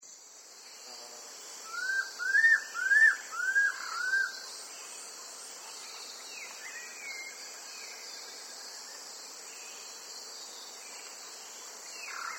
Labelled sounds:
Fasciated Antshrike (Cymbilaimus lineatus)
- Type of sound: song
- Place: La Lupe, Nicaragua
- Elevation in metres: 0